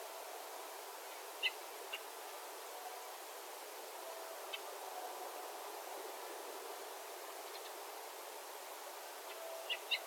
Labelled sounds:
Eurasian Tree Sparrow (Passer montanus)